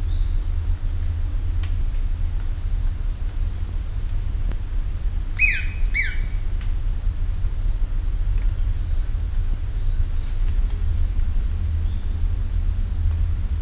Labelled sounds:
Brownish Twistwing (Cnipodectes subbrunneus)
- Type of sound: song